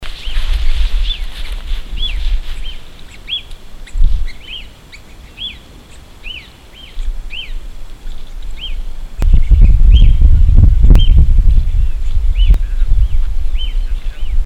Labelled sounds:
White-crested Elaenia (Elaenia albiceps)
- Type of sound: song
- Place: Lapataia, Ushuaia, Tierra del Fuego, Argentina
- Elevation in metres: 20
- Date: 2005-01-06 10:30
- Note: It looked like White-crested Elaenia and sounds like one too. It seems probably there were two birds. Birds of Southern America shows the range till Tierra del Fuego, but Xeno canto shows only in the northern part of South America. Why is it I dont know. Ebird also gives the range to southern tip of south America